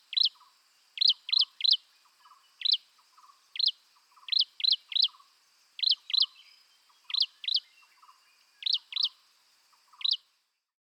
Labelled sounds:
Dark-necked Tailorbird (Orthotomus atrogularis)
- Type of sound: song